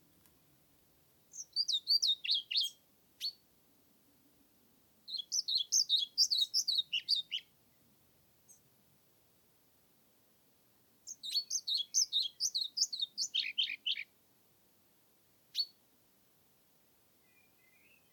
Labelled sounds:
European Pied Flycatcher (Ficedula hypoleuca)
- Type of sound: song